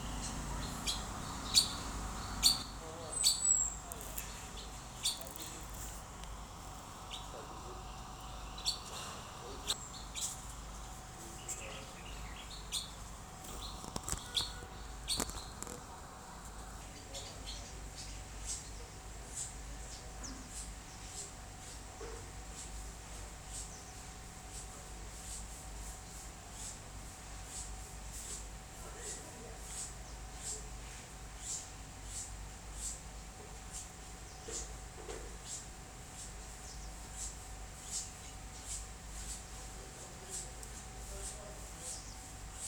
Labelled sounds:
Compact Weaver (Ploceus superciliosus)
- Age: adult
- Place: Gwarimpa, Abuja Municipal Area Council, Federal Capital Territory, Nigeria
- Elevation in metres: 480
- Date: 2021-08-03 14:00
- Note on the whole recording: At least four individuals. Birds were moving around inside a thick leaf canopied high hedge approximately eight feet above ground by a roadside in a residential area. Three distinct types of vocalization as : Type 1: Starting from 0:00 Type 2: as between 2:13 to 2:35 Type 3: from 3:14 including 3:28 Vocalization continued for at least 17 minutes. Recording shortened by removing 12 minutes of type 2 vocalization starting at 2:13